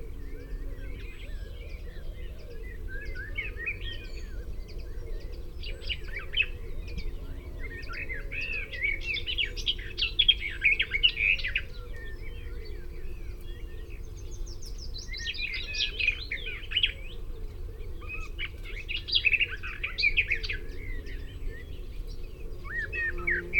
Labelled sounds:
Garden Warbler (Sylvia borin)
- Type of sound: song